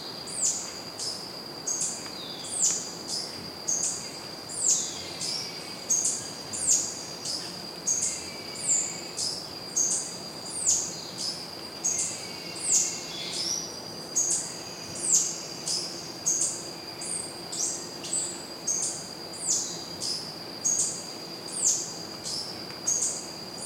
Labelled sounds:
Lazuline Sabrewing (Campylopterus falcatus)
- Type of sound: song